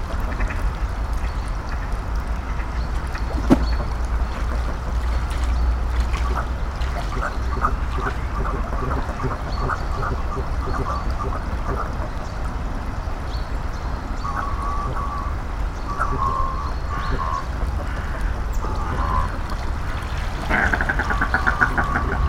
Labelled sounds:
Common Merganser (Mergus merganser)